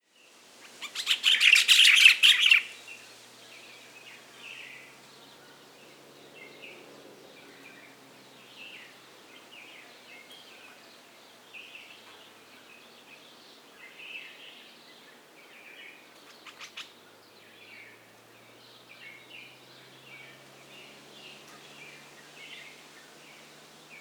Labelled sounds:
Mauritius Bulbul (Hypsipetes olivaceus)
- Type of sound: song
- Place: Alexandra Falls, Black River Gorges National Park, Savanne District, Mauritius
- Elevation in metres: 700
- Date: 2017-10-03 11:10
- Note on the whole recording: 2 birds calling (pair?)